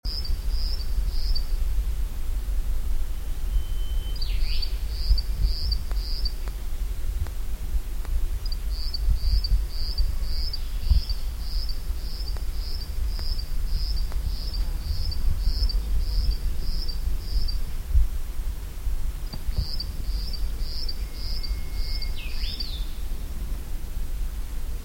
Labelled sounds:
Russet Bush Warbler (Locustella mandelli)
- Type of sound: song
- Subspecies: melanorhyncha
- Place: Guangxi province, Yizhou, Beishanzhen, Shanli, China
- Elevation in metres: 250
- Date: 2011-04-11